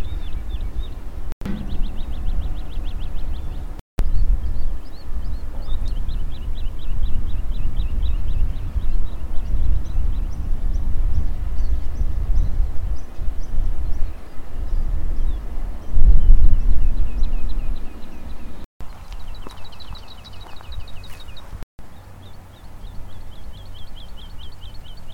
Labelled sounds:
Woodlark (Lullula arborea)
- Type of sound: song